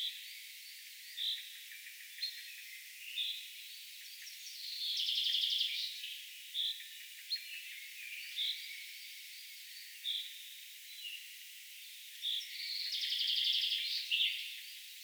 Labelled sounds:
Common Chaffinch (Fringilla coelebs)